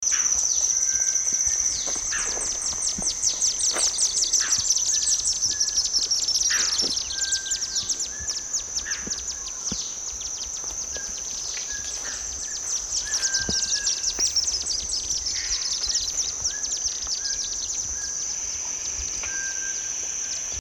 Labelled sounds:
Grey-rumped Swift (Chaetura cinereiventris)
- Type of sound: call
- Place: Antofagasta, near Riberalta, Bolivia
- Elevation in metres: 130
- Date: 2018-07-22 16:00